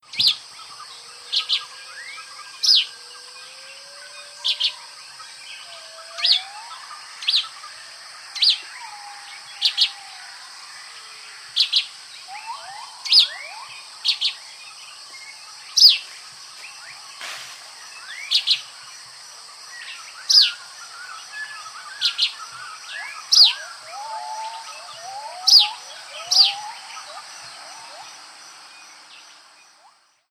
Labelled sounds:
Plain-backed Sparrow (Passer flaveolus)
- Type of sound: call
- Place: Tambon Mu Si, Amphoe Pak Chong, Chang Wat Nakhon Ratchasima, Thailand
- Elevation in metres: 750
- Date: 2019-03-21 07:30